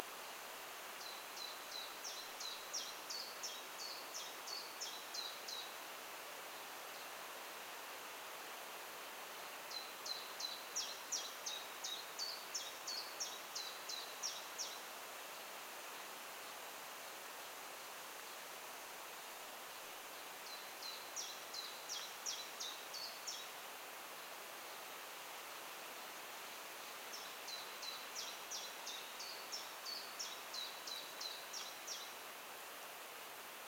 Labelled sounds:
Common Chiffchaff (Phylloscopus collybita)
- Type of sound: song
- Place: Dubrava, Brescki rajon, Brest Region, Belarus
- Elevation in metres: 160
- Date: 2023-06-08 11:59